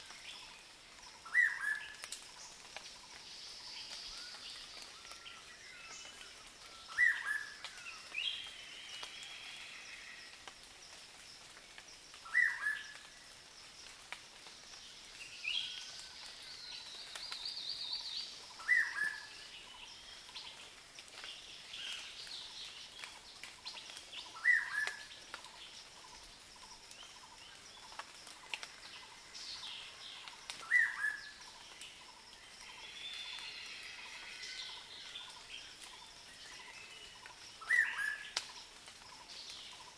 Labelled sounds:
Bar-bellied Pitta (Hydrornis elliotii)
- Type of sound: song
- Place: Cát Tiên National Park, Tân Phú, Dong Nai, Vietnam
- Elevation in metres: 130
- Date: 2023-02-02 06:30